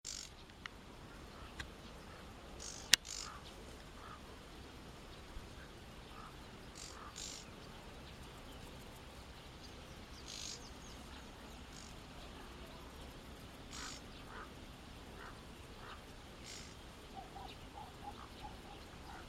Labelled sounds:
Sedge Warbler (Acrocephalus schoenobaenus)
- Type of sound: call
- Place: Toky, Pidvolochys'kyi district, Ternopil's'ka oblast, Ukraine
- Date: 2013-08-14